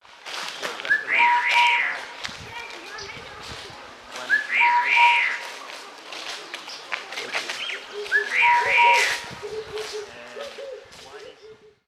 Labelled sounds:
Ethiopian Boubou (Laniarius aethiopicus)
- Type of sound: call, song
- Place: Bishangari Lodge, Lake Langano, Oromia, Ethiopia
- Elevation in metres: 1600
- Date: 2018-12-07 08:42